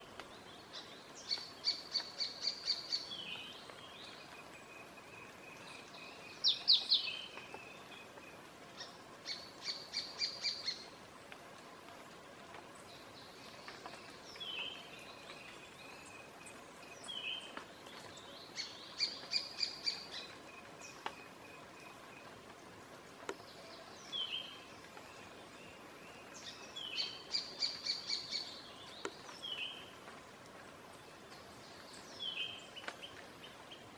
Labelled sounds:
Uniform Treehunter (Thripadectes ignobilis)
- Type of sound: song
- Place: Reserva Natural la Planada, Resguardo Indígena Pialapi Pueblo viejo, Ricaurte, Nariño., Colombia
- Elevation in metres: 1400
- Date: 2018-05-31 06:10
- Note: Natural vocalizations